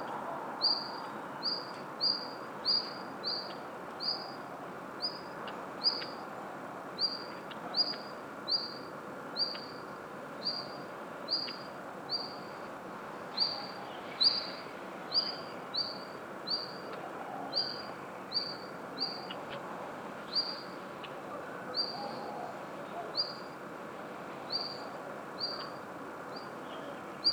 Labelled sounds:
Red-flanked Bluetail (Tarsiger cyanurus)
- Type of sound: call